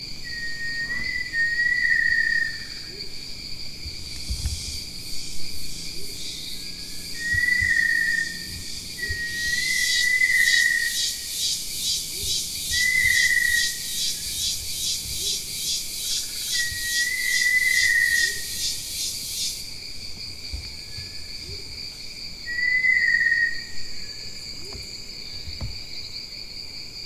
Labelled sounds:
Little Tinamou (Crypturellus soui)
- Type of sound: song
- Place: Cachuela Esperanza, Beni, BO, Bolivia
- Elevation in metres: 150
- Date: 2005-10-17 18:11
- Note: Habitat: Roadside; degraded forest. Weather: Clear; v humid after recent rainfall. Distance to observer: 15m. Id-ed by: Voice. Sex of main vocalizer: ?. Number vocalizing: 2